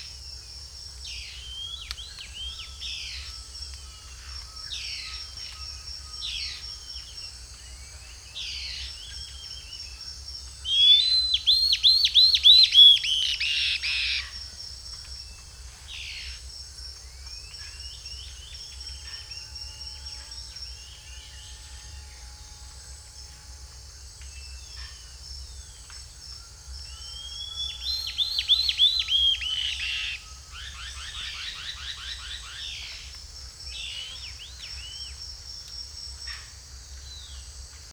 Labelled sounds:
Hairy-crested Antbird (Rhegmatorhina melanosticta)
- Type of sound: song